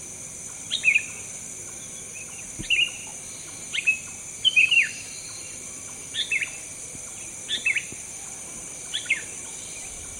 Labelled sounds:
Sooty-headed Bulbul (Pycnonotus aurigaster)
- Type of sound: song